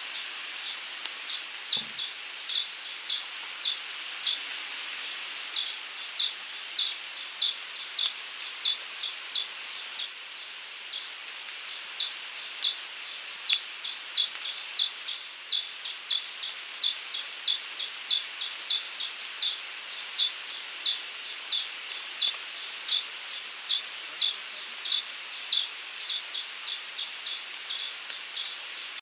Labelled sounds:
Long-billed Hermit (Phaethornis longirostris)
- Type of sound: song